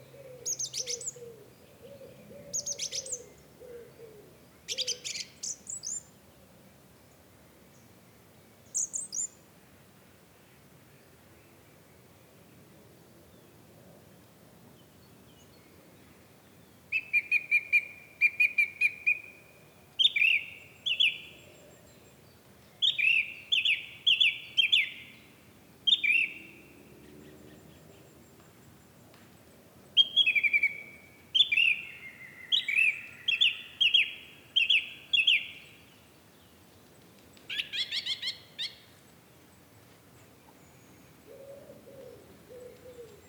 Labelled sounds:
Song Thrush (Turdus philomelos)
- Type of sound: song